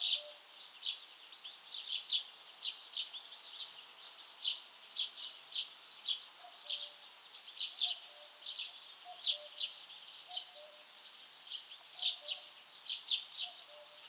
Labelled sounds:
Eurasian Tree Sparrow (Passer montanus)